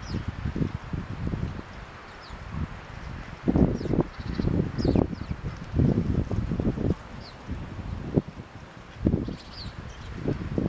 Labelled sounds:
House Sparrow (Passer domesticus)
- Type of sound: call